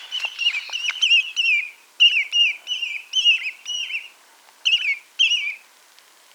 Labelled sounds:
Common Redshank (Tringa totanus)
- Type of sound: alarm call, call, flight call
- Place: Saint-Quentin-en-Tourmont, Somme, Hauts-de-France, France
- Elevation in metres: 10
- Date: 2019-01-01 13:00